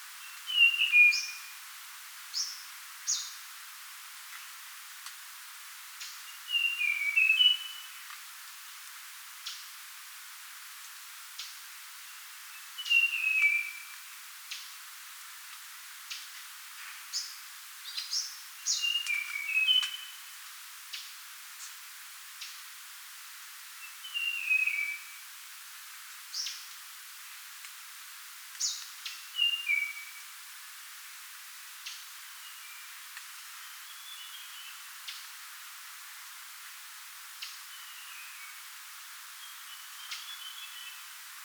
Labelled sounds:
Olive-flanked Ground Robin (Cossypha anomala)
- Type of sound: song
- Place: Dibililo camp, Mafwemiro forest, Mpwapwa, Dodoma Region, Tanzania
- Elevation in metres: 1972
- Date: 2019-06-10 07:17